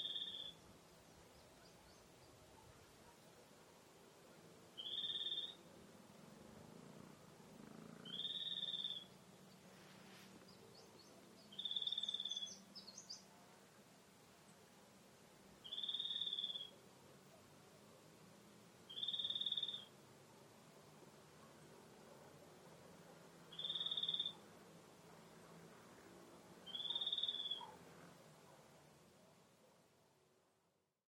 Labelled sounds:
Spillmann's Tapaculo (Scytalopus spillmanni)
- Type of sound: alarm call